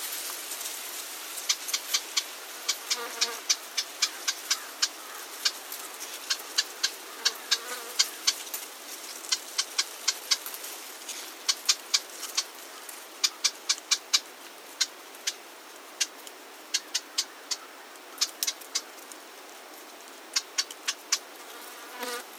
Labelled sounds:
Marsh Wren (Cistothorus palustris)
- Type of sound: call